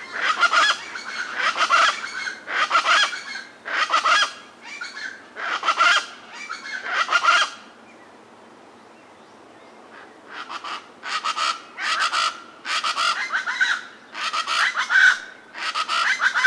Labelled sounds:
Plain Chachalaca (Ortalis vetula)
- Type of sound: call